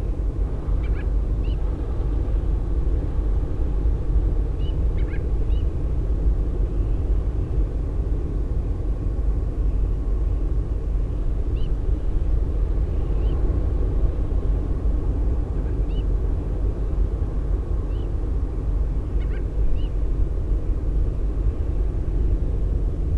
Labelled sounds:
Gull-billed Tern (Gelochelidon nilotica)
- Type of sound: nocturnal flight call